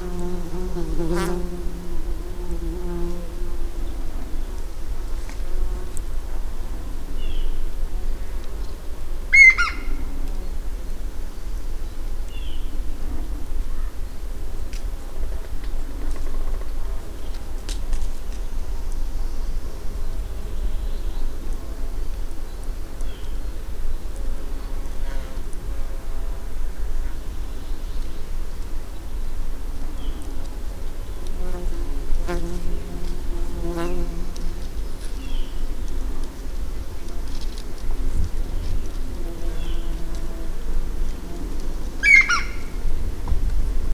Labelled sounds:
Scaly-bellied Woodpecker (Picus squamatus)
- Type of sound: call